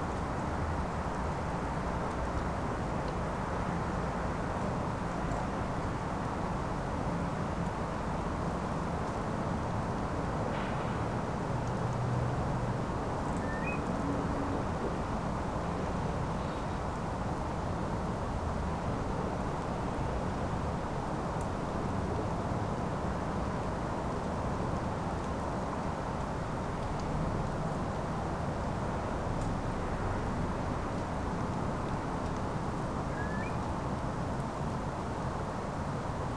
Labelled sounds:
Eurasian Curlew (Numenius arquata)
- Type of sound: nocturnal flight call